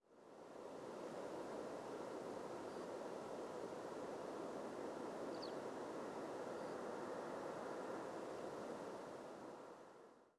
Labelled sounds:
Eurasian Skylark (Alauda arvensis)
- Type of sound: nocturnal flight call
- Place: Landsort, Nynäshamn Municipality, Stockholms län, Sweden
- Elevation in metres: 10
- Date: 2023-05-11 02:30